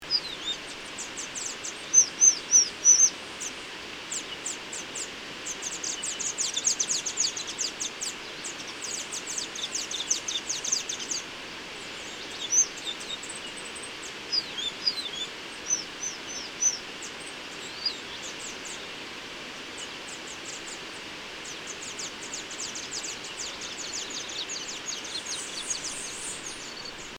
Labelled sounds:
Green-capped Tanager (Stilpnia meyerdeschauenseei)
- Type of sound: song
- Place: Rio Inambari below Sandia, Puno, Peru
- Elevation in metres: 1770
- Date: 2009-11-07 10:00
- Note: heavy water noise partially filtered out